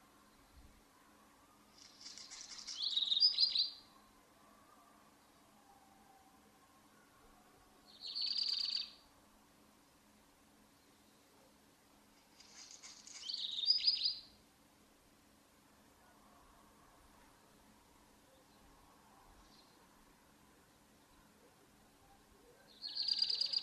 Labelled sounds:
Black Redstart (Phoenicurus ochruros)
- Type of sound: song